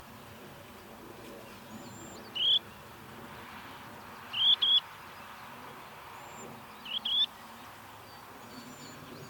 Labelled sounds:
Least Sandpiper (Calidris minutilla)
- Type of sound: call
- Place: Woodmont Orchard Hollis, Hillsborough County, New Hampshire, United States
- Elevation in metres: 120
- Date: 2021-07-17 09:00